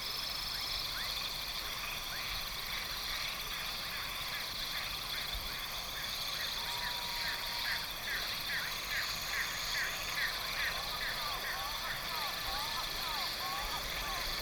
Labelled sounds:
Giant Snipe (Gallinago undulata)
- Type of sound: song